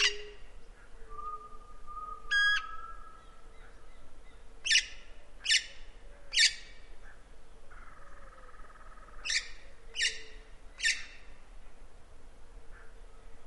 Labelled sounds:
Scaly-headed Parrot (Pionus maximiliani)
- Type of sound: call